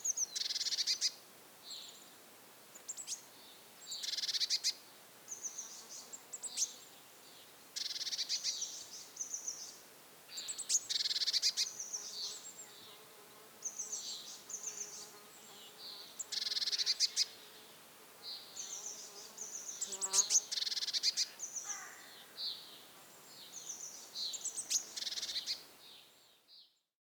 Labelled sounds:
Eurasian Blue Tit (Cyanistes caeruleus)
- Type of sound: call